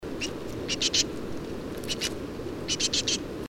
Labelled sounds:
Great Tit (Parus major)
- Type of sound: call
- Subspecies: bokharensis
- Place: Kocsu, Kazakhstan
- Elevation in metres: 228
- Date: 2011-04-08 12:12